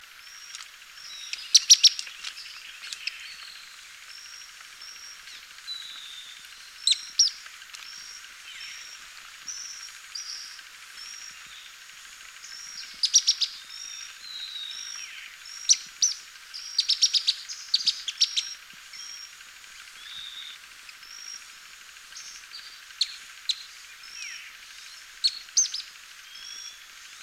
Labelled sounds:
River Tyrannulet (Serpophaga hypoleuca)
- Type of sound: call
- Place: Orinoco river islands, Amazonas, Venezuela
- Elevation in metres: 100
- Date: 1997-03-28 07:00
- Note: ID certainty 100%. (Archiv. tape 58 side B track 26 seq. A)